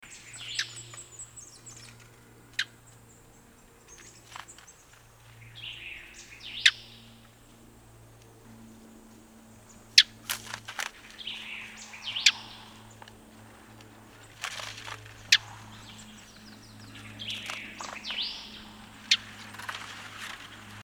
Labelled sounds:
Bahama Yellowthroat (Geothlypis rostrata)
- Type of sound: call
- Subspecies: tanneri
- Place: The Y, South Abaco, Bahamas
- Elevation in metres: 10
- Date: 2016-05-19 17:40
- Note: calls from a male bird moving low and mostly hidden in dense palmetto understory in tall pine forest, in response to pishing